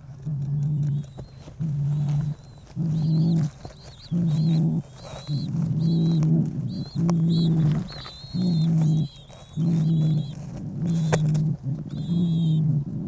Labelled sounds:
Stock Dove (Columba oenas)
- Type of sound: call